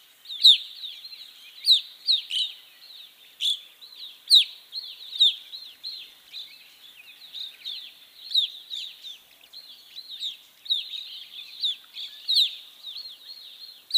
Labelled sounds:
Evening Grosbeak (Hesperiphona vespertina)
- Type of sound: call